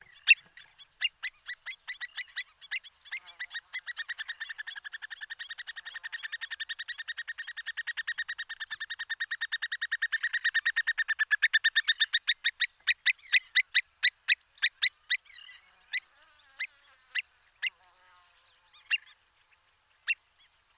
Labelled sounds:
American Oystercatcher (Haematopus palliatus)
- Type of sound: alarm call
- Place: Paredones, Ahome, Sinaloa, Mexico
- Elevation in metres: 0
- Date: 2020-07-01 09:00